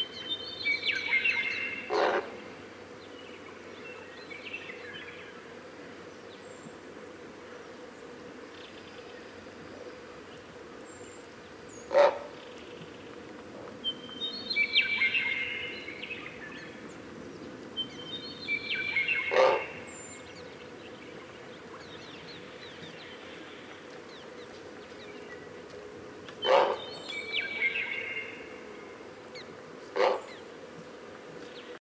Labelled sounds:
Great Blue Heron (Ardea herodias)
- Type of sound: call